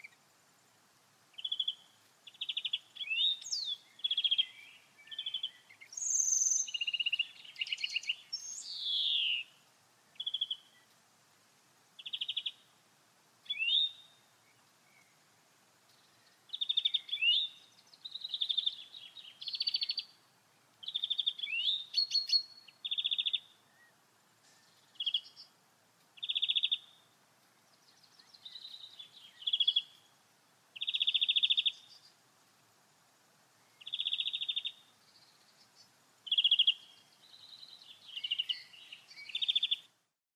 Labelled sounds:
European Greenfinch (Chloris chloris)
- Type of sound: song